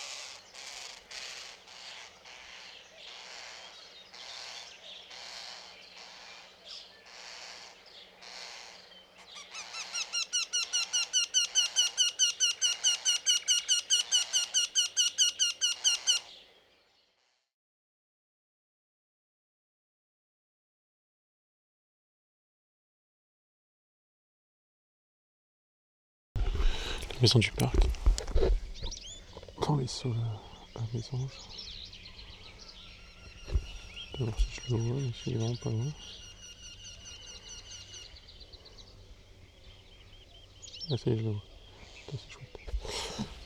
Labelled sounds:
Eurasian Wryneck (Jynx torquilla)
- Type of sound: song